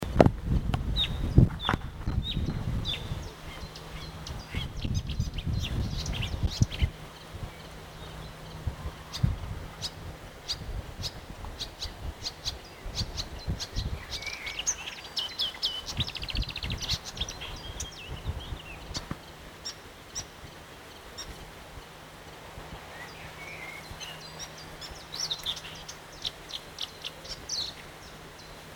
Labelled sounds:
Marsh Warbler (Acrocephalus palustris)
- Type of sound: song
- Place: Herten, Roermond, Limburg, Netherlands
- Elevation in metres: 20
- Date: 2017-06-26 09:05
- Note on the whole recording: There was some wind. The recording is not modified. The bird was hiding in the bush between one and three meters from the ground. The bird is at approximately 10 meters distance from me. I have the impression that the bird is a Marsh Warbler (Acrocephalus palustris)